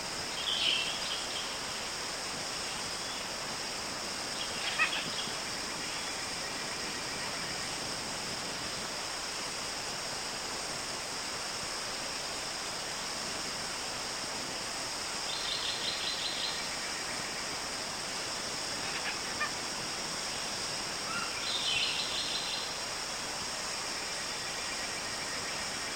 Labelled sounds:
Austen's Brown Hornbill (Anorrhinus austeni)
- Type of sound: call